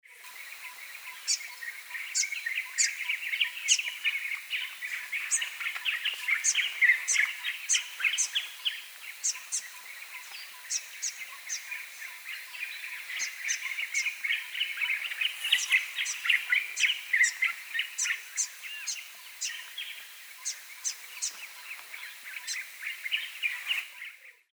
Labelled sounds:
Regal Sunbird (Cinnyris regius)
- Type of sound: call
- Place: Mubwindi trail, Ruhija, Bwindi Impenetrable Forest, Uganda
- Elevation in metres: 2200
- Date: 2015-02-27 08:11